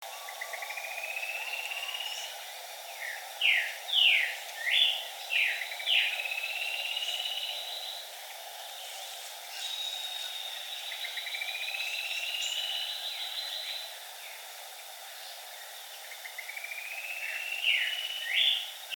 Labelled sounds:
Trilling Gnatwren (Ramphocaenus melanurus)
- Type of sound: song
- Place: Laguna Tabacal, Colombia
- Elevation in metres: 1350
- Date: 2010-01-21 11:00